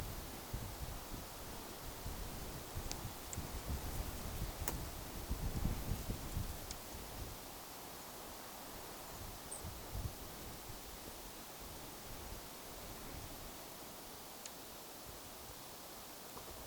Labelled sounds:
Dark-eyed Junco (Junco hyemalis)
- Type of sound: call
- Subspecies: mearnsi
- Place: Little Belt Mountains, Dry Wolf Creek area, Judith Basin County, Montana, United States
- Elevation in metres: 1700
- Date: 2017-04-02 11:32